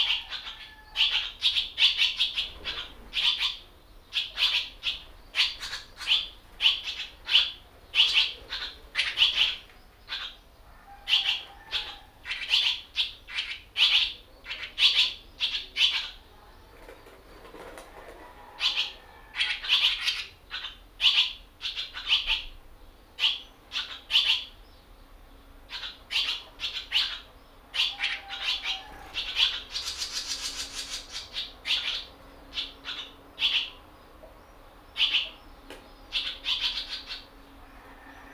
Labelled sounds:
Barn Swallow (Hirundo rustica)